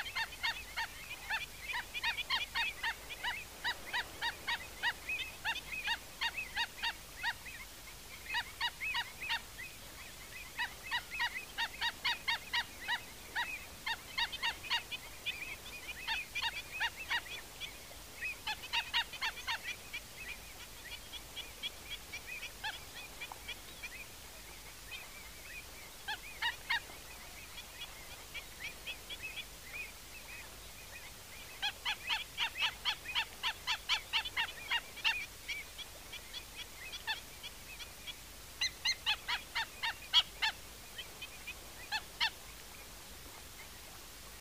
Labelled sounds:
Black-winged Stilt (Himantopus himantopus)
- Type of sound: call